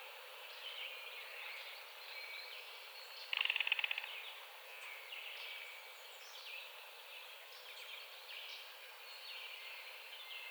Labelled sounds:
Belted Kingfisher (Megaceryle alcyon)
- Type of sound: call